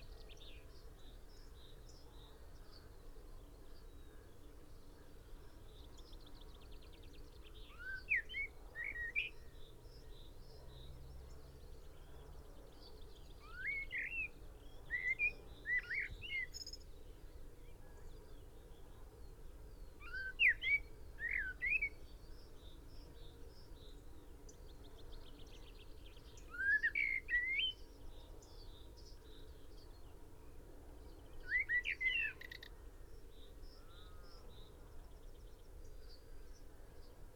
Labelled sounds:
Common Blackbird (Turdus merula)
- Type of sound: song